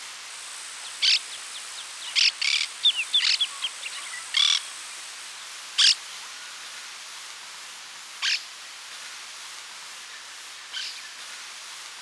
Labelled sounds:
Monk Parakeet (Myiopsitta monachus)
- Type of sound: flight call
- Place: Fazenda Rio Negro, Rio Negro, Aquidauana, Mato Grosso do Sul, Brazil
- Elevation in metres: 115
- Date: 1999-06-01 7:35
- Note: DCB 256-9m